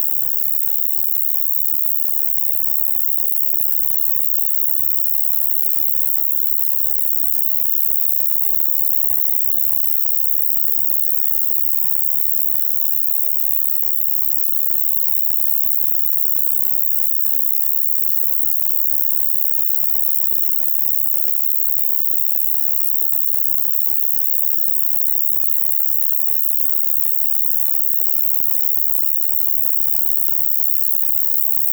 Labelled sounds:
Roesel’s Bush-cricket (Roeseliana roeselii)
- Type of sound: calling song